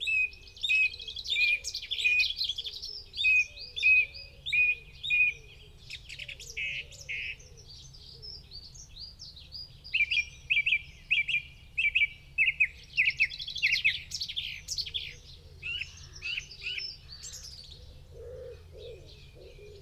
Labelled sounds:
Song Thrush (Turdus philomelos)
- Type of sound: song